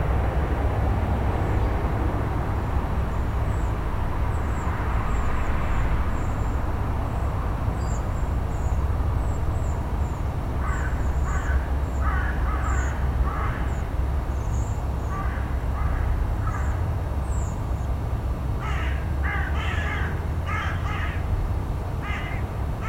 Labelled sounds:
Redwing (Turdus iliacus)
- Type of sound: flight call
- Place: Parc Naturel Régional Scarpe-Escaut (near Saint-Amand-les-Eaux), Nord, Hauts-de-France, France
- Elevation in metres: 20
- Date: 2019-10-21 19:10
- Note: Probable départ de migration d'un groupe de Grive mauvis qui a passé la journée dans le bois à proximité